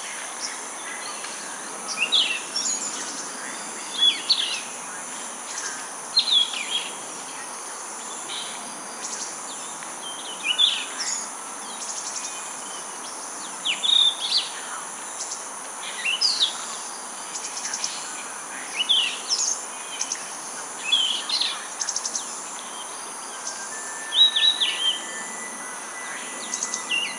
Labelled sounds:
Yellow-rumped Flycatcher (Ficedula zanthopygia)
- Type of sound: song